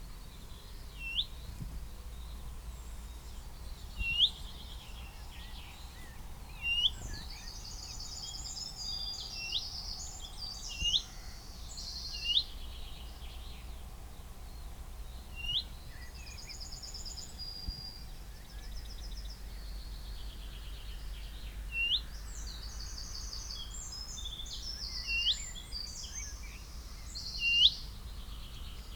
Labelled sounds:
Willow Warbler (Phylloscopus trochilus)
- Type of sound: call